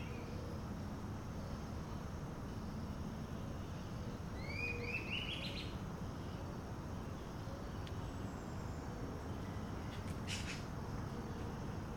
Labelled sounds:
Red-billed Scythebill (Campylorhamphus trochilirostris)
- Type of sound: song